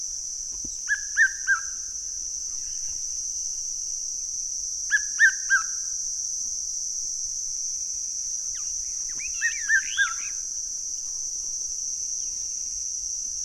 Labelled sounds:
Red-chested Cuckoo (Cuculus solitarius)
- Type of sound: call
- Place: Nyabushozi (near Village), Kiruhura, Western Region, Uganda
- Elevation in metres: 1300
- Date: 2005-11-17 10:30
- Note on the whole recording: No modification. Wooded savannah in Lake Mburo NP, but no exact coordinates